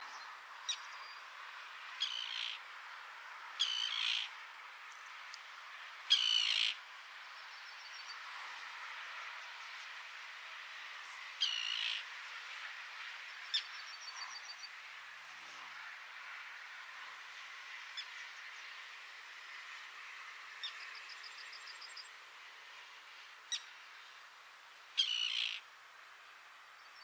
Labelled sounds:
Common Tern (Sterna hirundo)
- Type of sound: call, flight call
- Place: Dillingen a.d.Donau (near Gundelfingen an der Donau), Bavarian Swabia, Bavaria, Germany
- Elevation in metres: 440
- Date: 2013-08-01 20:00